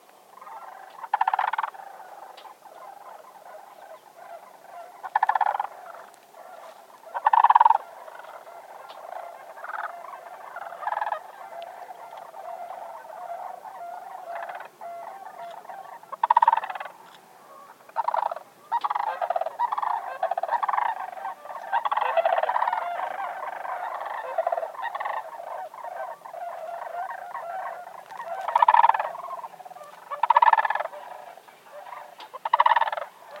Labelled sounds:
Sandhill Crane (Antigone canadensis)
- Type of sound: call
- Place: Hayden, Routt County, Colorado, United States
- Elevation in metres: 2000
- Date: 2017-09-04 07:01
- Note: Various calls from a flock of Sandhill Cranes